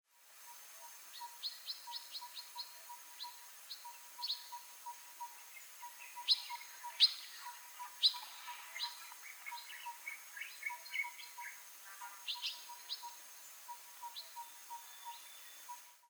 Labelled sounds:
Angolan Swallow (Hirundo angolensis)
- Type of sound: flight call
- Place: Mubwindi trail, Ruhija, Bwindi Impenetrable Forest, Uganda
- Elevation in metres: 2200
- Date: 2015-02-27 16:27